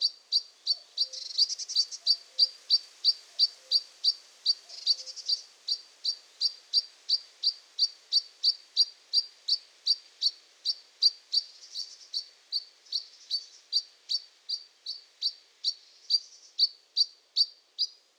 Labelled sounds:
European Pied Flycatcher (Ficedula hypoleuca)